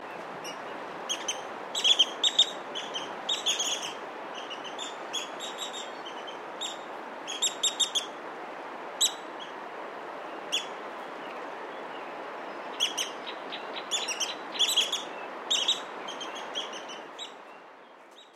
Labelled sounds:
White-crowned Lapwing (Vanellus albiceps)
- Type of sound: call
- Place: Boléko, Lope, Ogooué-Ivindo, Gabon
- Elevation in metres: 120
- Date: 2022-10-25 10:30